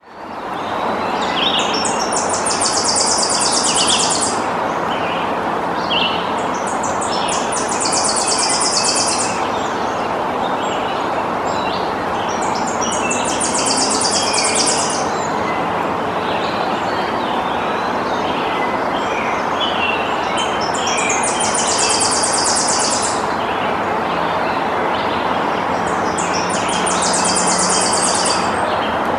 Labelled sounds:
Tennessee Warbler (Leiothlypis peregrina)
- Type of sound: song
- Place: McKaig Nature Center, Montgomery County, Pennsylvania, United States
- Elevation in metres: 120
- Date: 2016-05-17 08:00